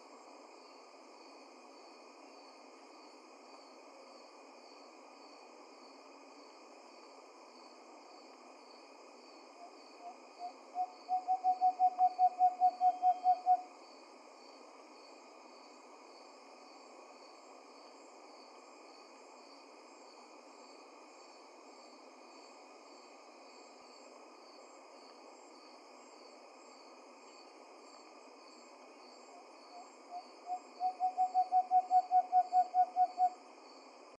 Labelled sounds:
Tawny-bellied Screech Owl (Megascops watsonii)